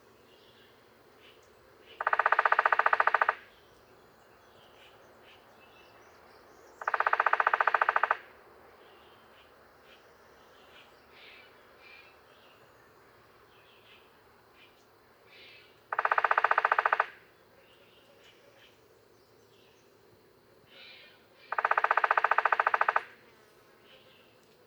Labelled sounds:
Downy Woodpecker (Dryobates pubescens)
- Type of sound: drumming